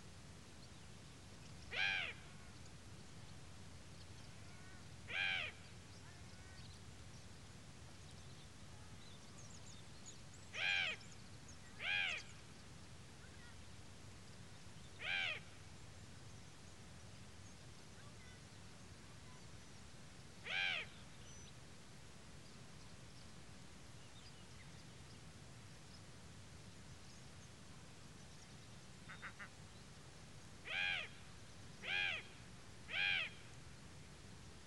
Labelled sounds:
Northern Raven (Corvus corax)
- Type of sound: call